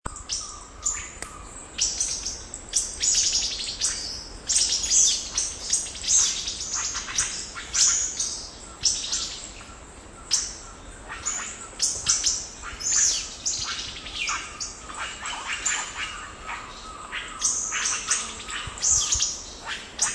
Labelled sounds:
Olive-green Tanager (Orthogonys chloricterus)
- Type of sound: song
- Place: Perequê - Angra dos Reis - RJ, Brazil
- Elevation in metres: 80
- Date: 2006-09-08 15:00